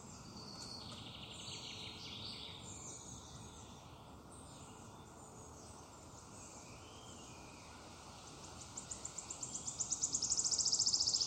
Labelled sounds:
Wood Warbler (Phylloscopus sibilatrix)
- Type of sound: song